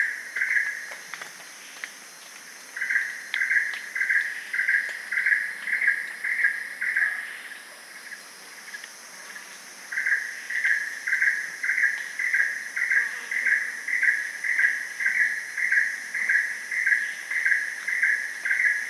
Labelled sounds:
Blue-eared Barbet (Psilopogon duvaucelii)
- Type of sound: song